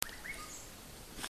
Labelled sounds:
Whiskered Wren (Pheugopedius mystacalis)
- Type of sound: song
- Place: Colombia El Talisman, San Vicente, Yariguies, Santander, Colombia
- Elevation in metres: 2000